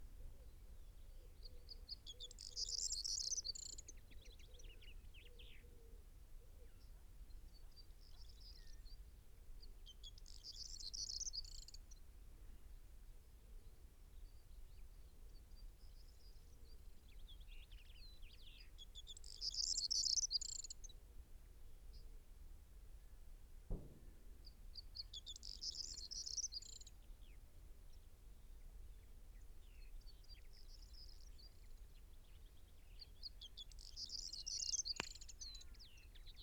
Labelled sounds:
Corn Bunting (Emberiza calandra)
- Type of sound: song
- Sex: male
- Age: adult
- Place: Ryedale District (near East Lutton), North Yorkshire, England, United Kingdom
- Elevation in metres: 90
- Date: 2021-04-18 06:42
- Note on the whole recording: Corn bunting song ... dpa 4060s in parabolic to MxPre3 ... not edited ... background noise